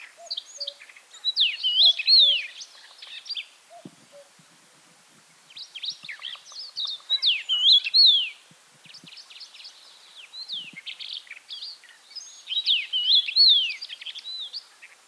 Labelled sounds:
Common Rosefinch (Carpodacus erythrinus)
- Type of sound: song
- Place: Mungunmorit, Tov, Mongolia
- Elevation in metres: 1400
- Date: 2016-06-05 06:30